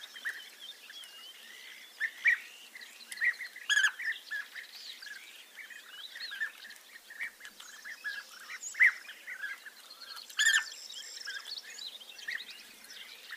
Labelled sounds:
European Bee-eater (Merops apiaster)